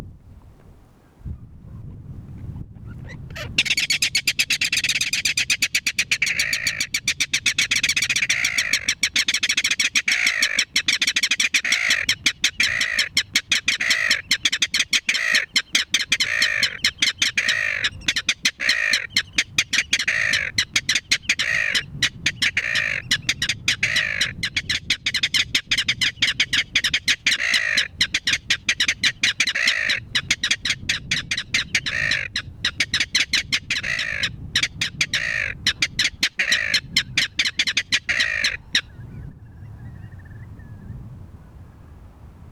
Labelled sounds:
Mangrove Rail (Rallus longirostris)
- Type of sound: song
- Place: Icapuí, Ceará, Brazil
- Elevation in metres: 0
- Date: 2023-02-21 06:30